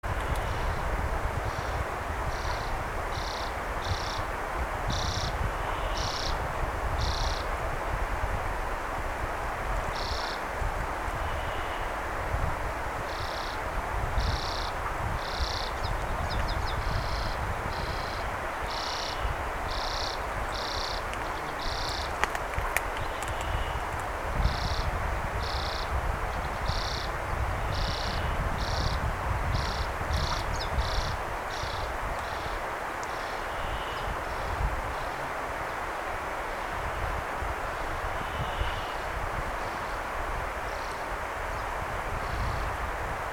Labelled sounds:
Common Redpoll (Acanthis flammea)
- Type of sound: song
- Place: Momskiy Natsional'nyy Ulus, Sakha Republic, Russian Federation
- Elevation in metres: 340
- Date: 2021-06-20 06:30